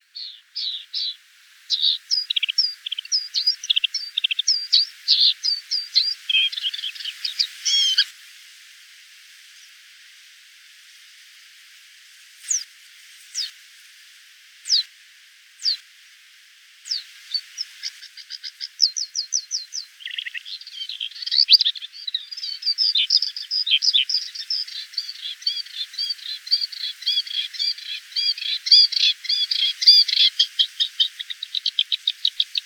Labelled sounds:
Paddyfield Warbler (Acrocephalus agricola)
- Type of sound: call, song
- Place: Comuna Mihai Viteazu, Județul Constanța, Romania
- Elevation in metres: 0
- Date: 2014-05-06 15:30